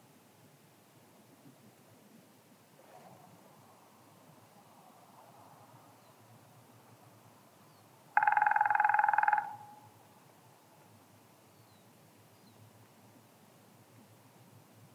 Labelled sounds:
Grey-headed Woodpecker (Picus canus)
- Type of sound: drumming